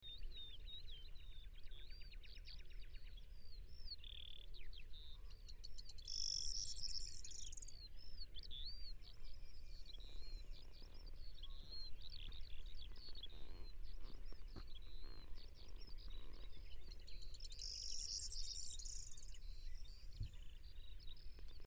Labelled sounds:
Corn Bunting (Emberiza calandra)
- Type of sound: song
- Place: Arles, Bouches-du-Rhone, Provence-Alpes-Côte d'Azur, France
- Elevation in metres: 0
- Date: 2018-05-12 11:00